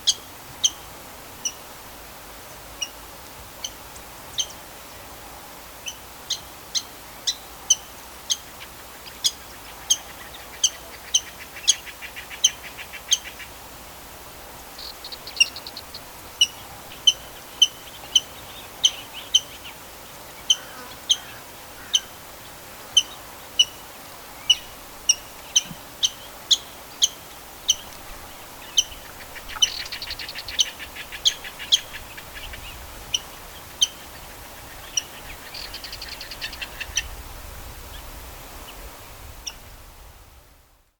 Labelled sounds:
Water Rail (Rallus aquaticus)
- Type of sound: call